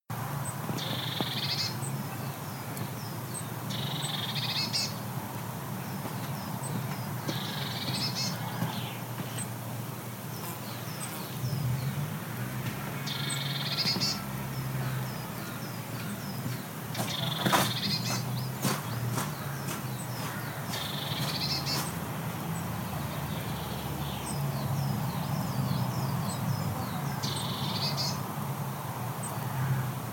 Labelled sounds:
Eurasian Blue Tit (Cyanistes caeruleus)
- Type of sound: call
- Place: Home, Highland Council, Scotland, United Kingdom
- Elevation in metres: 70
- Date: 2020-04-19 16:00